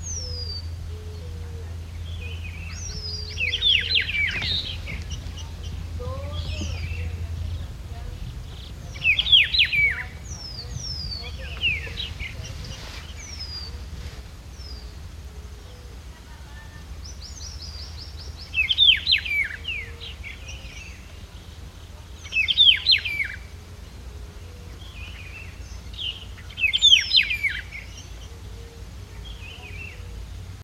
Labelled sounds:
Rufous-browed Peppershrike (Cyclarhis gujanensis)
- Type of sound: song